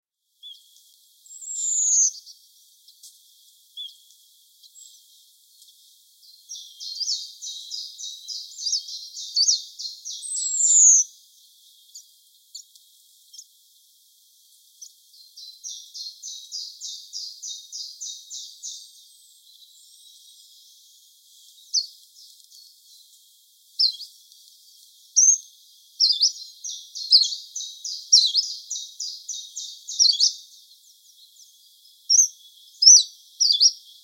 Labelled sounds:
Hume's Leaf Warbler (Phylloscopus humei)
- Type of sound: call
- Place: Katwijk a/d Rijn, Netherlands
- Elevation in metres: 5
- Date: 2012-04-14 9:45
- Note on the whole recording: at least three types of calls and the wheeze song